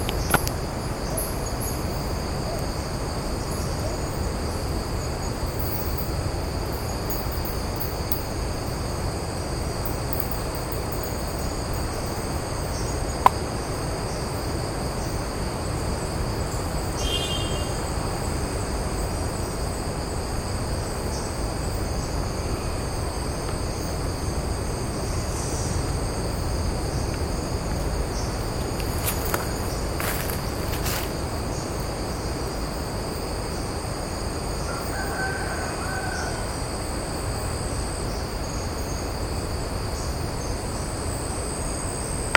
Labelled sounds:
Brown Hawk-Owl (Ninox scutulata)
- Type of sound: call
- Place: Kondang Merak, South Malang, East Java, Indonesia
- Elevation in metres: 2
- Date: 2016-09-01 05:00